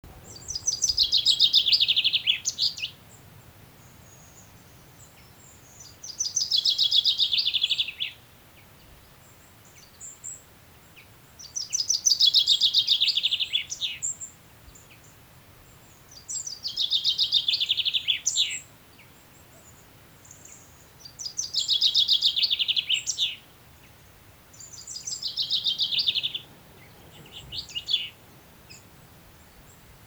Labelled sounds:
Common Chaffinch (Fringilla coelebs)
- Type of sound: song
- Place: Aguda (near Figueiró dos Vinhos), Figueiró dos Vinhos, Leiria, Portugal
- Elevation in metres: 360
- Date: 2018-02-17 09:00